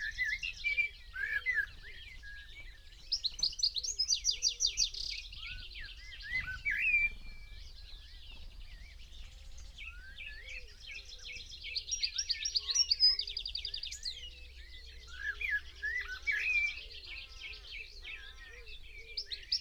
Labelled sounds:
European Goldfinch (Carduelis carduelis)
- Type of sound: song